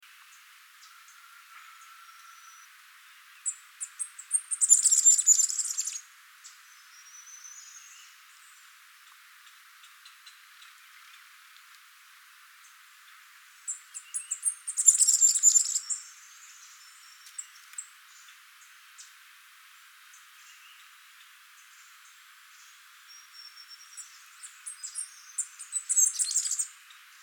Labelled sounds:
Masked Flowerpiercer (Diglossa cyanea)
- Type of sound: song
- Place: Parque Natural Chicaque, Cundinamarca, Colombia
- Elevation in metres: 2200
- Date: 2014-02-17 11:00